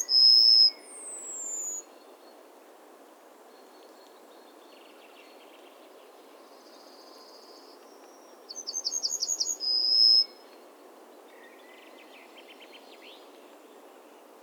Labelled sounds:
Yellowhammer (Emberiza citrinella)
- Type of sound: song